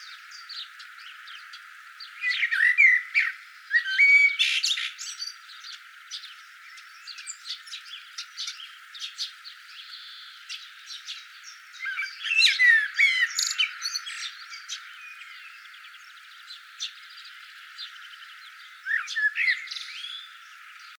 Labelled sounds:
Common Blackbird (Turdus merula)
- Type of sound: song